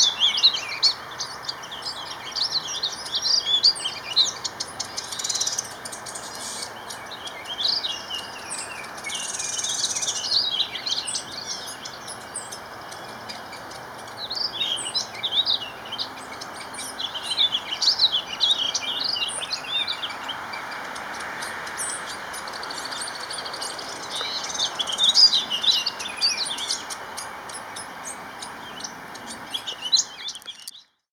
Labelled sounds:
Warbling Vireo (Vireo gilvus)